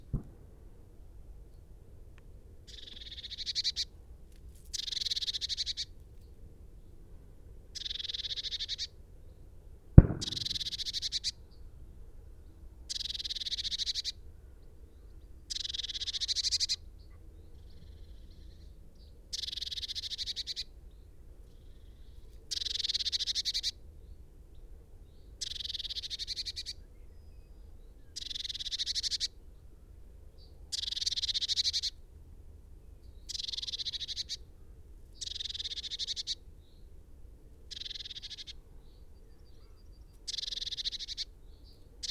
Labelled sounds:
Eurasian Blue Tit (Cyanistes caeruleus)
- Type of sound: call
- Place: Ryedale District (near West Heslerton), North Yorkshire, England, United Kingdom
- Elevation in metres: 170
- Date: 2016-04-28 07:10